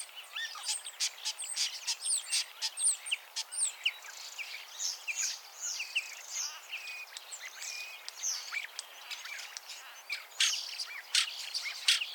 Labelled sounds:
Common Starling (Sturnus vulgaris)